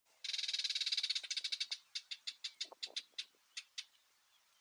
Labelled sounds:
Barred Warbler (Curruca nisoria)
- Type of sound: call
- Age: adult
- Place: Mala Kopanica, Općina Velika Kopanica, Brodsko-posavska županija, Croatia
- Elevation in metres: 80
- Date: 2020-05-22 08:30
- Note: high pass filter; enhanced version of XC562031